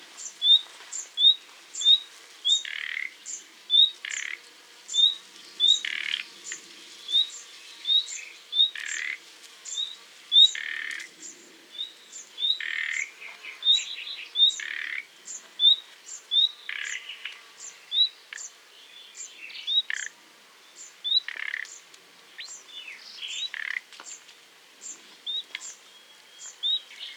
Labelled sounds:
Common Nightingale (Luscinia megarhynchos)
- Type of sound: alarm call, call
- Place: La Franqui, France
- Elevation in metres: 0
- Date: 2018-05-20 10:00